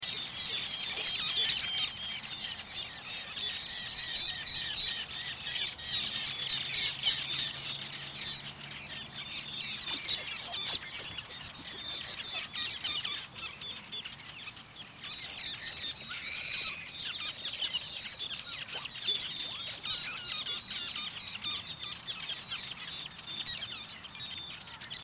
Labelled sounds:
Metallic Starling (Aplonis metallica)
- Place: Smithfield, Cairns Regional, Queensland, Australia
- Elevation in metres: 10
- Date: 2022-09-18 11:30
- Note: A flock of birds calling at a communal nesting site in a park